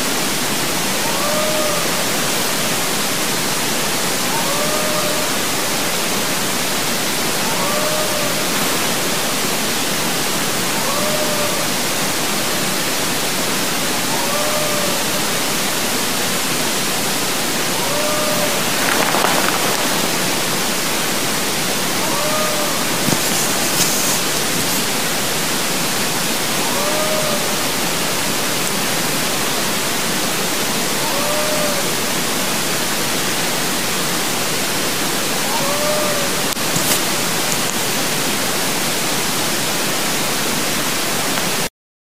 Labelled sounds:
Black-throated Loon (Gavia arctica)